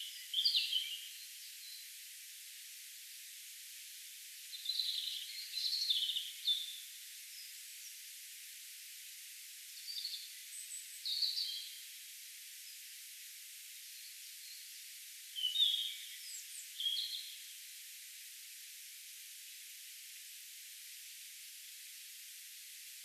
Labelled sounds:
European Robin (Erithacus rubecula)
- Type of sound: song
- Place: Near Neuburg an d. Donau, Germany
- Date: 2015-05-09 11:30